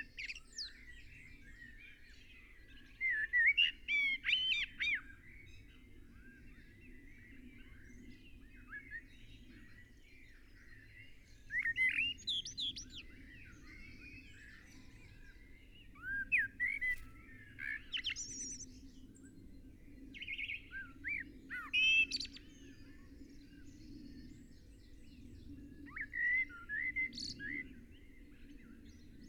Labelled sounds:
Common Blackbird (Turdus merula)
- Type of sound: song